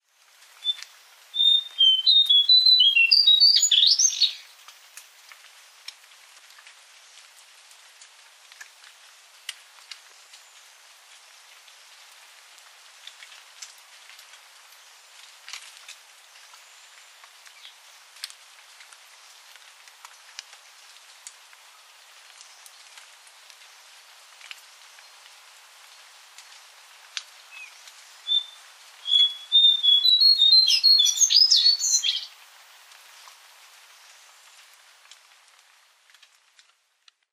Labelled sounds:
Lesser Shortwing (Brachypteryx leucophris)
- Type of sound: song
- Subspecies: wrayi
- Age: adult
- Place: Bukit Fraser, Raub, Pahang, Malaysia
- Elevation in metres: 1300
- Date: 2013-07-22 09:00